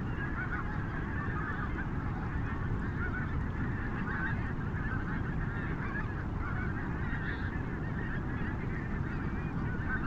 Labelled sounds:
Pink-footed Goose (Anser brachyrhynchus)